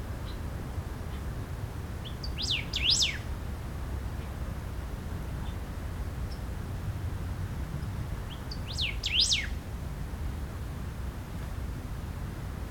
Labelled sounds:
Golden-billed Saltator (Saltator aurantiirostris)
- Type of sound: song